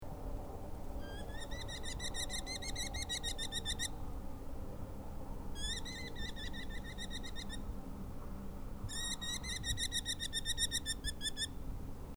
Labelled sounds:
Merlin (Falco columbarius)
- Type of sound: alarm call
- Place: Quendale, Shetland Islands, Scotland, United Kingdom
- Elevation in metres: 10
- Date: 2020-10-22 16:00
- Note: Calls from bird mobbing Short-eared Owl (the owl was perched on a post)